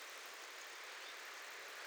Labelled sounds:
Common Rosefinch (Carpodacus erythrinus)
- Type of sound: flight call
- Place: Île-de-Sein, Finistère, Bretagne, France
- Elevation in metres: 0
- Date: 2021-09-30 10:00